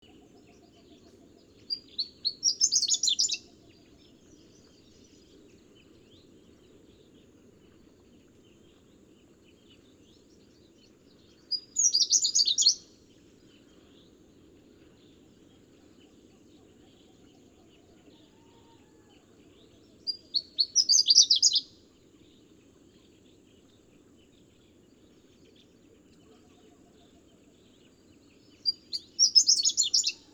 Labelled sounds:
Souimanga Sunbird (Cinnyris sovimanga)
- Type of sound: song
- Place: Vohibinany, Toamasina, Madagascar
- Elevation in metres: 10
- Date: 2010-11-23 07:00